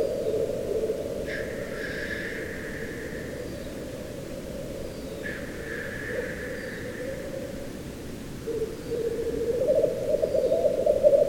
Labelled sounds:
Black Grouse (Lyrurus tetrix)
- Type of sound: song